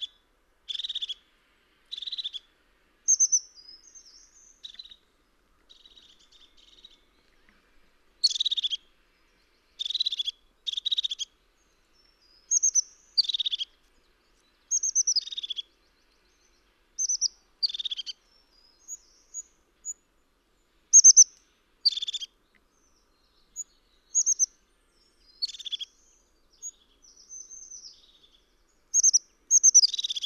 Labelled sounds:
European Crested Tit (Lophophanes cristatus)
- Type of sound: call